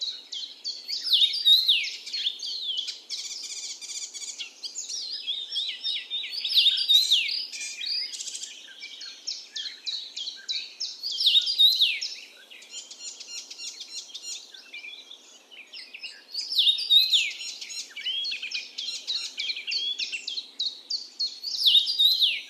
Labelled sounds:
Common Rosefinch (Carpodacus erythrinus)
- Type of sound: song